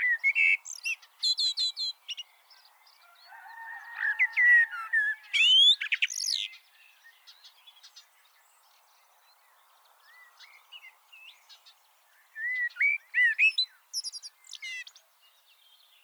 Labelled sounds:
Common Blackbird (Turdus merula)
- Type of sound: song